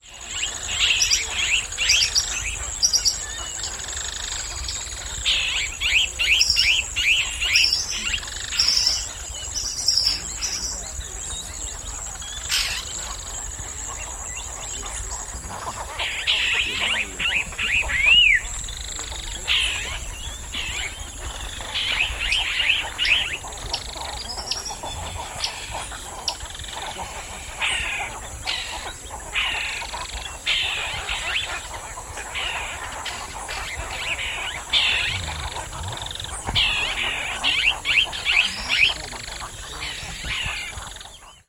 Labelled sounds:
Black-capped Donacobius (Donacobius atricapilla)
- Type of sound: song
- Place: Modulos de Apure, Venezuela
- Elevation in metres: 90
- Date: 2010-05-01 00:00